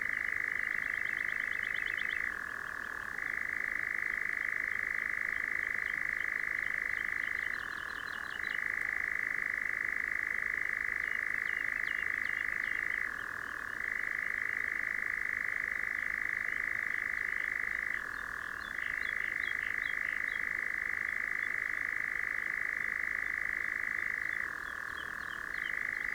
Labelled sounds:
European Nightjar (Caprimulgus europaeus)
- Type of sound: song